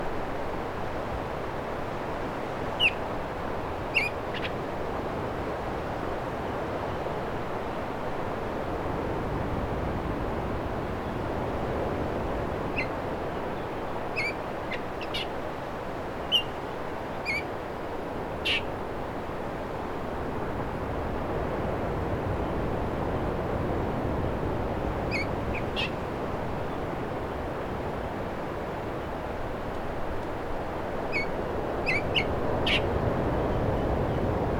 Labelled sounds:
Cook Reed Warbler (Acrocephalus kerearako)
- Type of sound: song
- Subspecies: kerearako
- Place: Gravel Quarry, Mangaia, Puna Tavaenga, Cook Islands, New Zealand
- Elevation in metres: 20
- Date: 2017-03-13 09:00